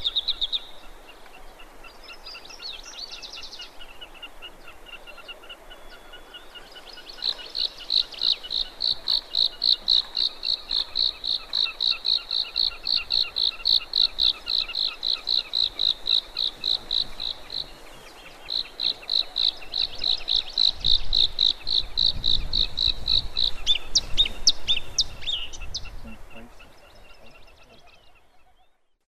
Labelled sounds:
Bluethroat (Luscinia svecica)
- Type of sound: song